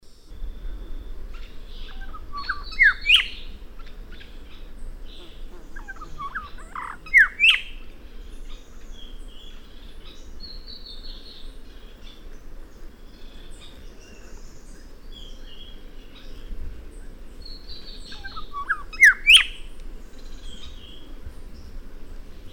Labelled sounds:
Golden-winged Cacique (Cacicus chrysopterus)
- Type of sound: song
- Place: Intervales State Park. Mirante, Brazil
- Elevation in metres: 900
- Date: 2007-12-16 09:21